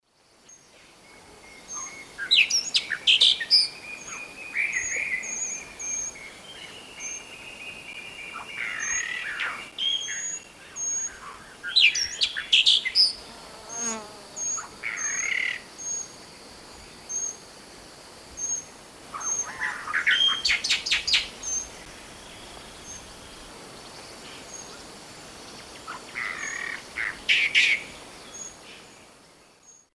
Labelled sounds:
Long-tailed Mockingbird (Mimus longicaudatus)
- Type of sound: call, song
- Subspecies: albogriseus
- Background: Pacific Hornero (Furnarius cinnamomeus), an unidentified bird (high-pitched call)
- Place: Loja: 4 km S of El Empalme, Ecuador
- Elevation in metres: 600